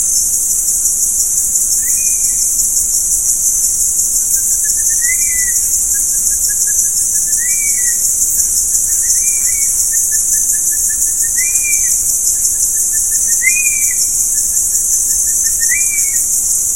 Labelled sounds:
Black Hawk-Eagle (Spizaetus tyrannus)
- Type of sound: song
- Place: Salto del Guairá, Salto del Guairá, Canindeyú. Refugio Biológico Binacional Mbaracayu, Paraguay
- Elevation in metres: 280
- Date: 2020-02-06 09:00